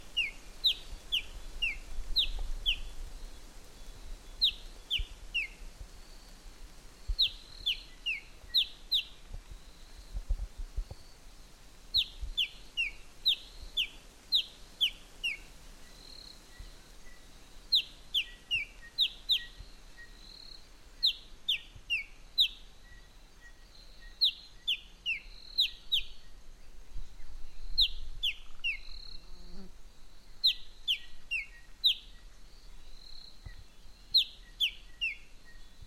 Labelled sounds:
Scarlet-chested Sunbird (Chalcomitra senegalensis)
- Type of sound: song
- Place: Namizimu Forest Reserve, Mangochi District, Malawi
- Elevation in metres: 1029
- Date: 2011-02-16 06:00
- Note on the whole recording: Edge of degraded miombo woodland. Singing from canopy 8-10m above ground